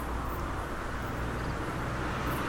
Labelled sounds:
Temminck's Stint (Calidris temminckii)
- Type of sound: nocturnal flight call
- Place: Mouroux, Seine-et-Marne, Île-de-France, France
- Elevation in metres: 140
- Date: 2020-09-07 21:30